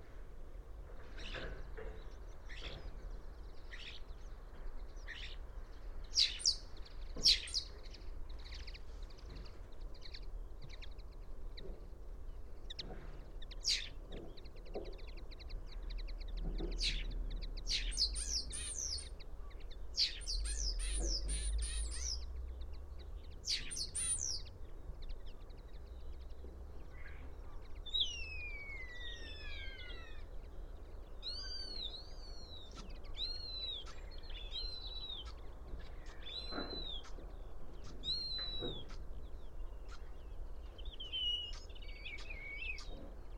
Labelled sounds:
Common Starling (Sturnus vulgaris)